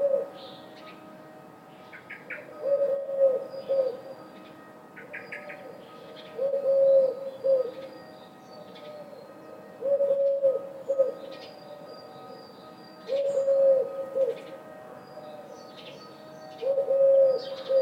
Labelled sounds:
Eurasian Collared Dove (Streptopelia decaocto)
- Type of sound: song